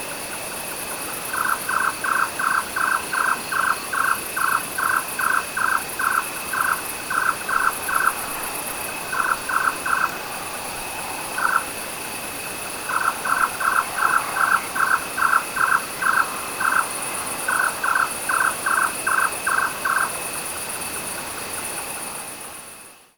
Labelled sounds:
Red-necked Nightjar (Caprimulgus ruficollis)
- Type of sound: song